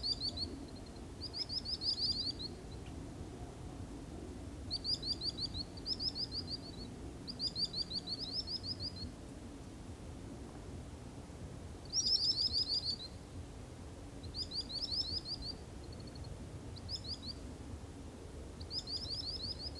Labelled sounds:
Common Sandpiper (Actitis hypoleucos)
- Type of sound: call